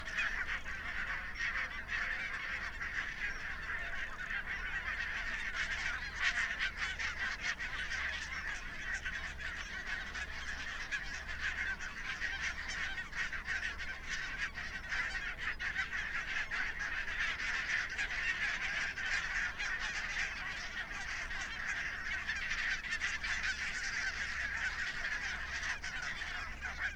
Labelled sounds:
Barnacle Goose (Branta leucopsis)
- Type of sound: call, flight call
- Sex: female, male
- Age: adult
- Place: Caerlaverock WWT, Dumfriesshire, Scotland, United Kingdom
- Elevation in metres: 10
- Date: 2022-01-29 16:36
- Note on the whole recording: Barnacle geese ... dpa 4060s in parabolic to MixPre3 ... not edited ... background noise ... windy